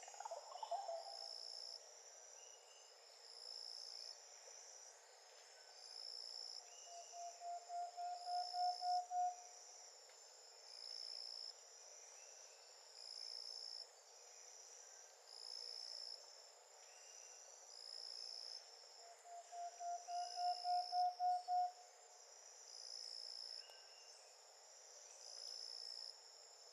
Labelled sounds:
Thrush-like Antpitta (Myrmothera campanisona)
- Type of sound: song